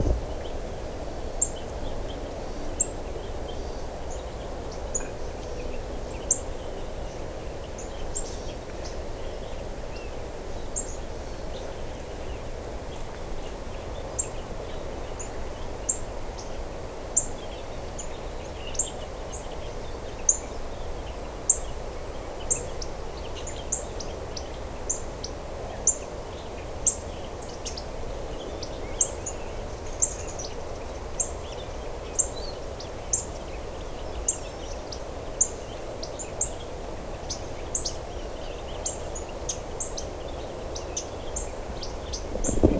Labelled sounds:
Northern Cardinal (Cardinalis cardinalis)
- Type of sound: call
- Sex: male
- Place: Coyoacán (near Ciudad de México), Ciudad de México, Mexico
- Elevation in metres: 2300
- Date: 2020-12-02 07:00